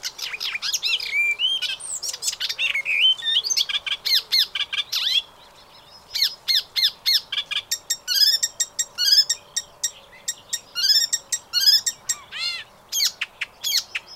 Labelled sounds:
Icterine Warbler (Hippolais icterina)
- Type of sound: song